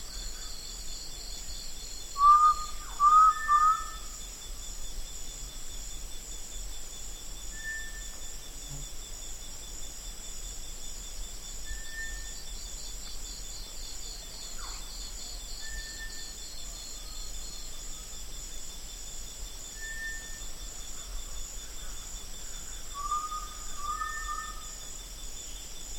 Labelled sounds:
Undulated Tinamou (Crypturellus undulatus)
- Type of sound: song